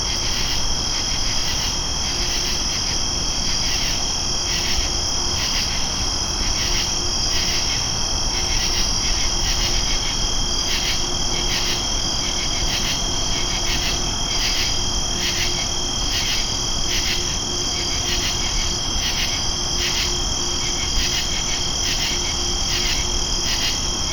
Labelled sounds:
Pine Tree Cricket (Oecanthus pini)
- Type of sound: calling song